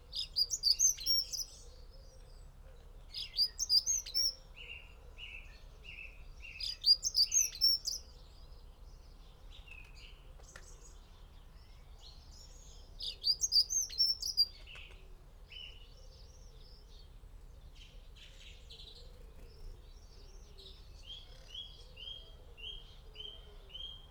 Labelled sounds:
Dunnock (Prunella modularis)
- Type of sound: song